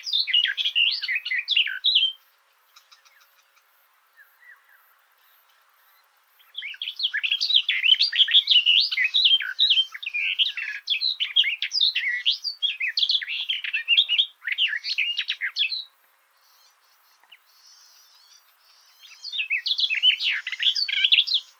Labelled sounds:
Barred Warbler (Curruca nisoria)
- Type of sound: song